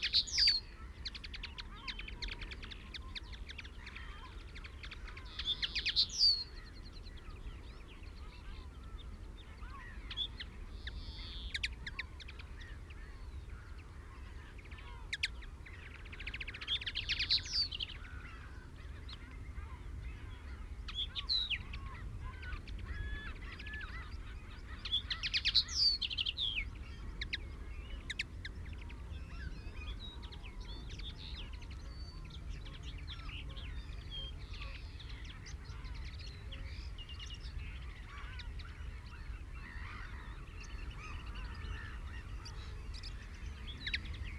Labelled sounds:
Common Linnet (Linaria cannabina)